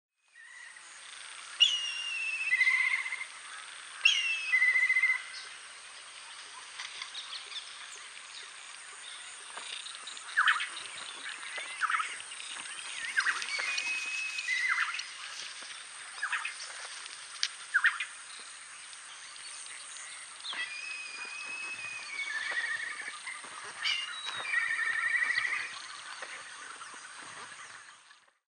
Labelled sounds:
Yellow-billed Kite (Milvus aegyptius)
- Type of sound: call
- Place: Kombo Central, West Coast Region, Gambia
- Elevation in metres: 20
- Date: 2018-06-17 08:00